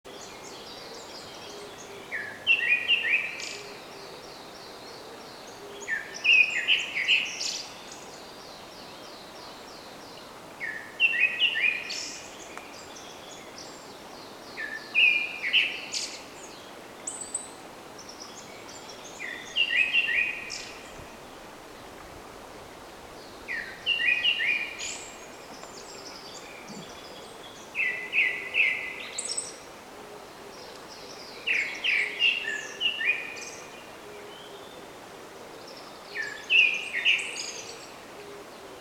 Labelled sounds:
Grey-backed Thrush (Turdus hortulorum)
- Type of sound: song
- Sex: male
- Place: Mikhaylovskiy rayon, Primorskiy kray, Russian Federation
- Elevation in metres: 260
- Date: 2015-04-27 08:00